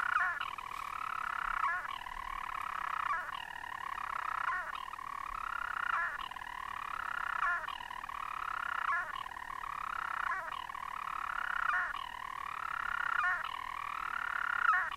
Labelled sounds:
European Storm Petrel (Hydrobates pelagicus)
- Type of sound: song